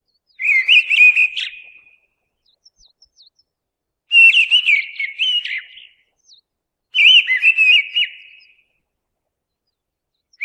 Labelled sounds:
Mistle Thrush (Turdus viscivorus)
- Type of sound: song
- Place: Stolowe Mts. National Park, Kłodzko County, Lower Silesian Voivodeship, Poland
- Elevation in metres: 700
- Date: 2014-04-18 06:00